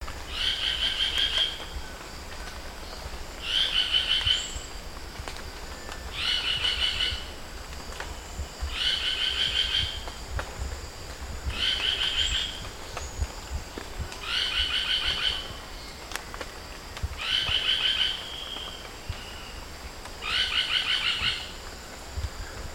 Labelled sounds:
Para Foliage-gleaner (Automolus paraensis)
- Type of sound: song
- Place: Pacajá, Pará, Brazil
- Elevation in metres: 180
- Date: 2018-01-17 07:30